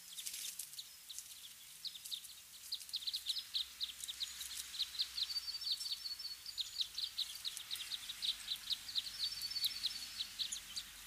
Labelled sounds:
Red Crossbill (Loxia curvirostra)